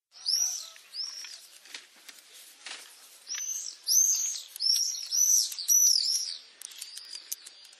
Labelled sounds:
Common Swift (Apus apus)
- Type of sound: call
- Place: Yerushalayim, Israel
- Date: 2011-04-14 11:00